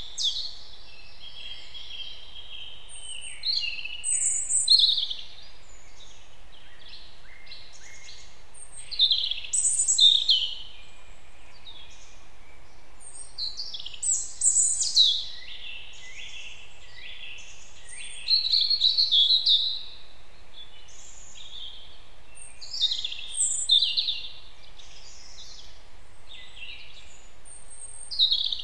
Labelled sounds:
European Robin (Erithacus rubecula)
- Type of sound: song